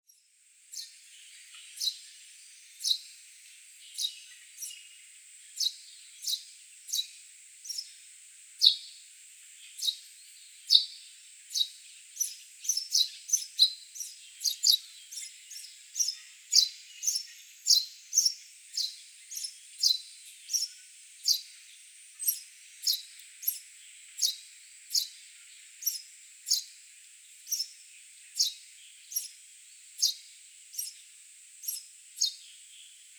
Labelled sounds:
Eurasian Tree Sparrow (Passer montanus)
- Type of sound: call
- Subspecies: saturatus
- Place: Tianlin Community, Shanghai, China
- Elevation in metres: 10
- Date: 2021-06-27 12:00